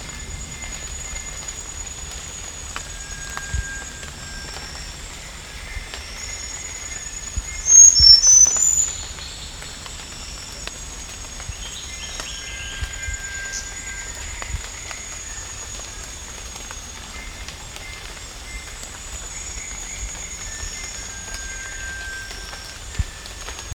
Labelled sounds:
Rufous-chested Flycatcher (Ficedula dumetoria)
- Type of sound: call